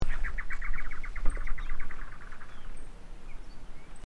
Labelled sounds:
Chotoy Spinetail (Schoeniophylax phryganophilus)
- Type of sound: song
- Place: Pantanal Wildlife Center, MT, Brazil
- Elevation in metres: 110
- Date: 2011-09-03 15:00
- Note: Very brief sample of a cascading chorus. Habitat is tropical deciduous woodland